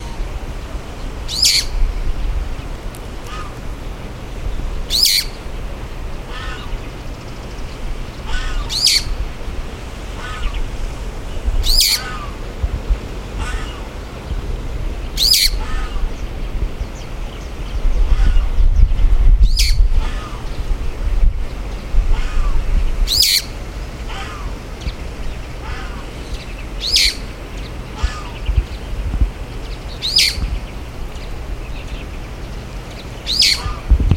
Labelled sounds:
Brown-eared Bulbul (Hypsipetes amaurotis)
- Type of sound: call
- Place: 空中撈魚, Taiwan
- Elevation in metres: 0
- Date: 2023-04-23 12:10